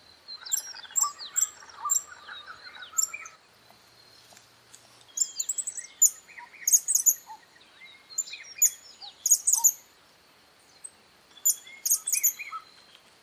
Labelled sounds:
Cattle Tyrant (Machetornis rixosa)
- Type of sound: song
- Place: Taquaral de Goiás, Taquaral de Goiás, Goiás, Brazil
- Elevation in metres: 750
- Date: 2022-01-27 6:11